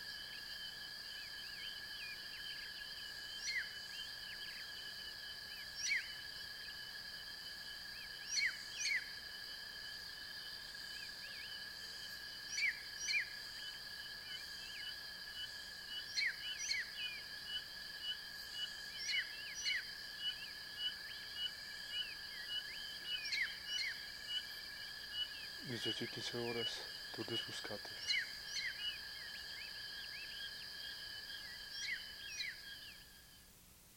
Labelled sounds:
Great Thrush (Turdus fuscater)
- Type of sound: song